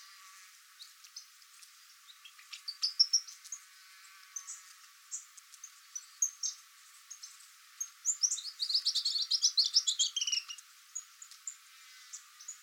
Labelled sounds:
Black-throated Sparrow (Amphispiza bilineata)
- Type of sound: call